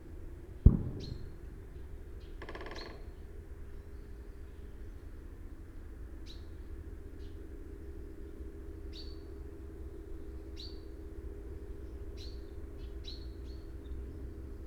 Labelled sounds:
Great Spotted Woodpecker (Dendrocopos major)
- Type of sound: drumming
- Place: Ryedale District (near West Lutton), North Yorkshire, England, United Kingdom
- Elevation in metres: 110
- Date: 2016-01-19 08:49